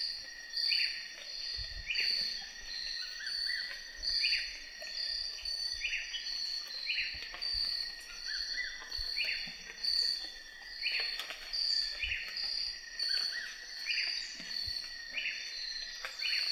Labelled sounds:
Greyish Mourner (Rhytipterna simplex)
- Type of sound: song